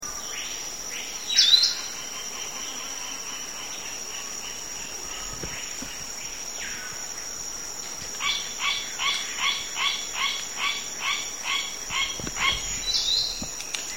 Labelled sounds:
Sulphur-bellied Tyrant-Manakin (Neopelma sulphureiventer)
- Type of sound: call
- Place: Antofagasta, Riberalta, Beni, Bolivia
- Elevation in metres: 135
- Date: 1995-06-16 9:15
- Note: Along the river beyond the village